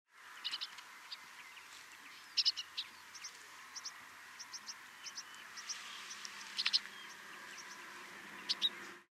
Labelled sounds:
Rufous-necked Snowfinch (Pyrgilauda ruficollis)
- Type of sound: call
- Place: Longbao marsh, Yushu, Qinghai, China
- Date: 2019-07-15 11:30